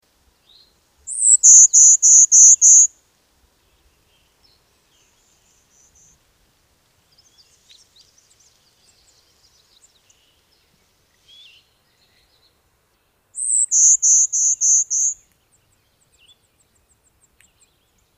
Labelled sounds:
Golden-winged Warbler (Vermivora chrysoptera)
- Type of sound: song
- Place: Coberly Sods, Randolph Co., West Virginia, United States
- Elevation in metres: 860
- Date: 2010-05-03 09:00
- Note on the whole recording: variation of the song with five terminal notes; this many terminal notes usually heard only from unpaired birds (per BNA)